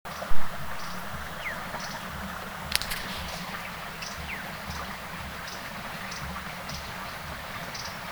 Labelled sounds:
Grey-bellied Tesia (Tesia cyaniventer)
- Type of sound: alarm call
- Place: Garbhanga RF, Guwahati, Assam, India
- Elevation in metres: 180
- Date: 2020-01-26 06:30